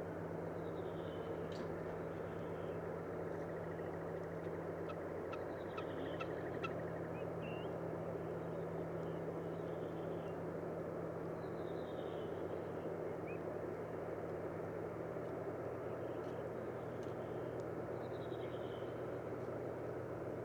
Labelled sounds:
Common Snipe (Gallinago gallinago)